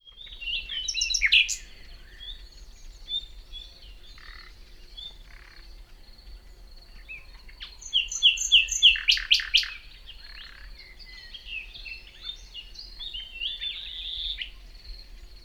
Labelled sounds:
Common Nightingale (Luscinia megarhynchos)
- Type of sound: song
- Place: Cordes-sur-Ciel, Tarn, Occitanie, France
- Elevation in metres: 200
- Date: 2017-05-20 21:20